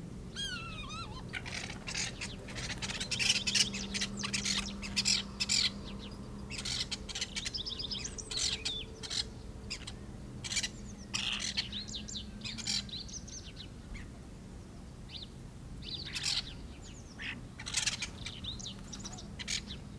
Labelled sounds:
Common Starling (Sturnus vulgaris)